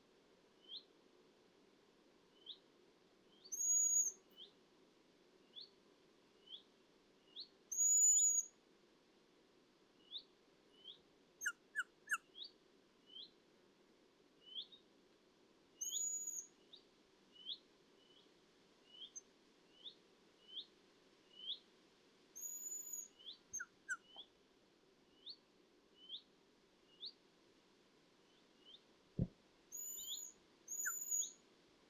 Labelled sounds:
Eurasian Pygmy Owl (Glaucidium passerinum)
- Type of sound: begging call